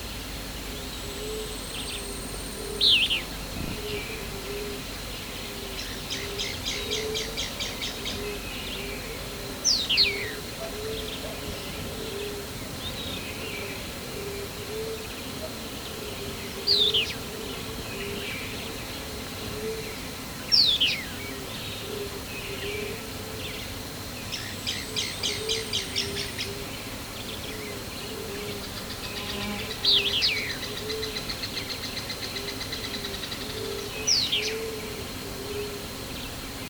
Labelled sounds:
Greenish Elaenia (Myiopagis viridicata)
- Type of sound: calls